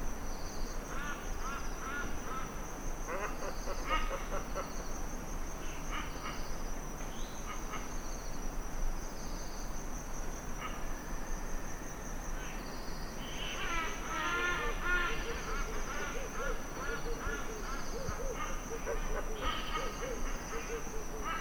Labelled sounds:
Silvery-cheeked Hornbill (Bycanistes brevis)
- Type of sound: call